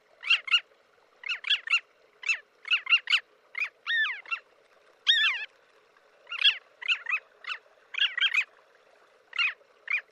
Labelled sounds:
Long-tailed Jaeger (Stercorarius longicaudus)
- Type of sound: allarmcall